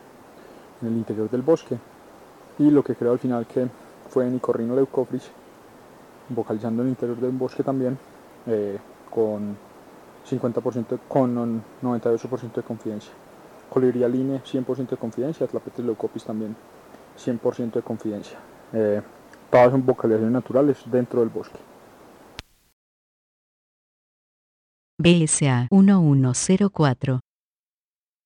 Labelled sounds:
Emerald-bellied Puffleg (Eriocnemis aline)
- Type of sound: song